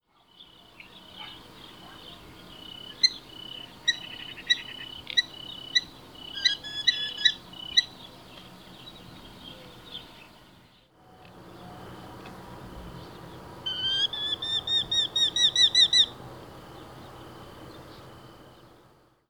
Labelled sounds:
Eurasian Hobby (Falco subbuteo)
- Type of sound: alarm call, call
- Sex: female, male
- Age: adult
- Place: La Litera (near Tamarite de Litera), Huesca, Aragón, Spain
- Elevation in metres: 220
- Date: 2021-06-20 21:00
- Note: Noise-reduction -10db Normalized -6db